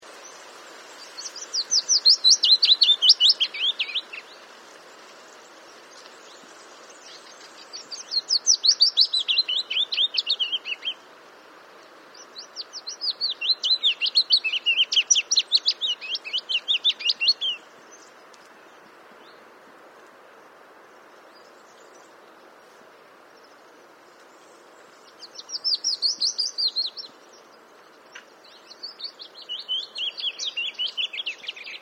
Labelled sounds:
Willow Warbler (Phylloscopus trochilus)
- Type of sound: song
- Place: Torrent La Salut, Collbató, Catalunya, Spain
- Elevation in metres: 320
- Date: 2013-04-02 11:57
- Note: Windy. Singing in dense vegetation